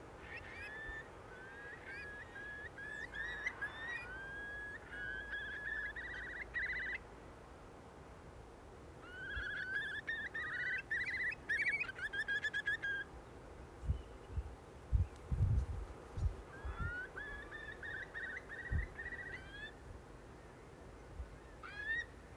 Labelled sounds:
Eurasian Curlew (Numenius arquata)
- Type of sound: call, flight call
- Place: Shetland Islands, Scotland, United Kingdom
- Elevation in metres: 0
- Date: 2023-09-27 06:30
- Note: Calls from birds leaving roost on tidal pool